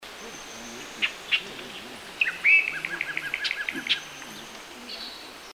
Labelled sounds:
Madagascar Swamp Warbler (Acrocephalus newtoni)
- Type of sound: song
- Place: Mantadia National Park, Moramanga, Toamasina, Madagascar
- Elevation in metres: 950
- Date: 2013-11-06 11:30